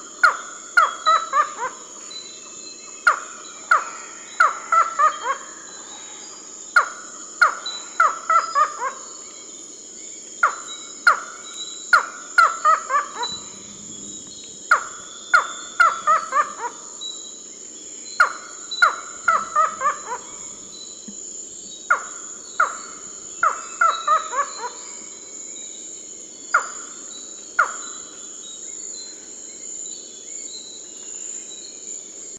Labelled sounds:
Cryptic Forest Falcon (Micrastur mintoni)
- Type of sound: complex song